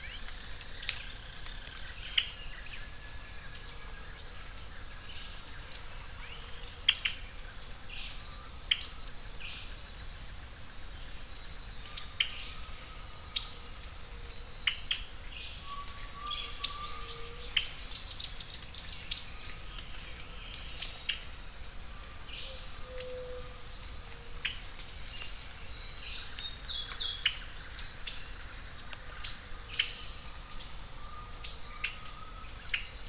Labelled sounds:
Rusty-fronted Tody-Flycatcher (Poecilotriccus latirostris)
- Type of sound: call